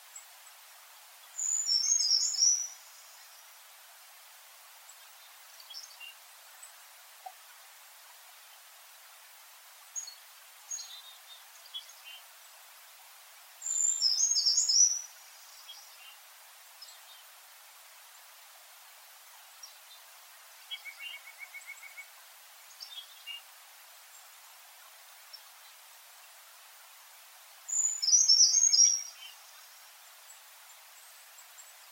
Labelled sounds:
Brown Creeper (Certhia americana)
- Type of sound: song